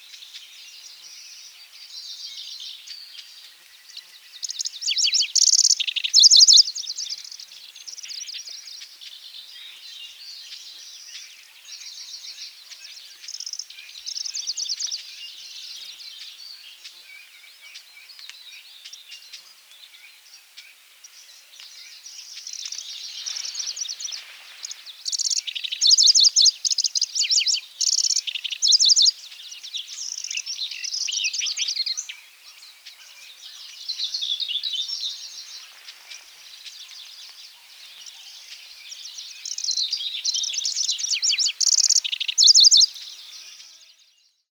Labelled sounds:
Pallas's Grasshopper Warbler (Helopsaltes certhiola)
- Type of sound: song